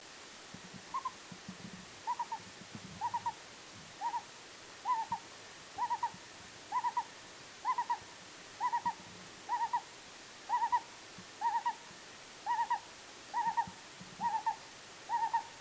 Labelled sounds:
Western Screech Owl (Megascops kennicottii)
- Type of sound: alarm call, call
- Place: Angeles Crest Highway, mile 44.4, San Gabriel Mountains, Los Angeles County, CA, United States
- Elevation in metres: 1500
- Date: 2014-12-09 21:52